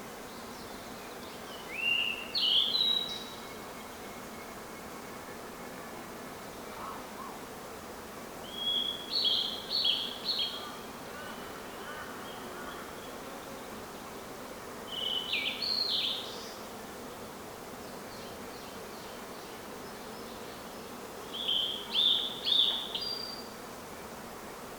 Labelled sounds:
Yellow-rumped Flycatcher (Ficedula zanthopygia)
- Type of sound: song